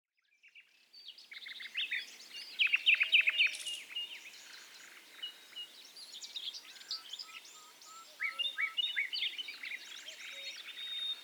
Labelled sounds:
Common Nightingale (Luscinia megarhynchos)
- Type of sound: song
- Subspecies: africana
- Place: Darkesh, Maneh Va Samalqan, North Khorasan Province, Iran
- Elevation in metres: 1200
- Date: 2022-04-30 06:15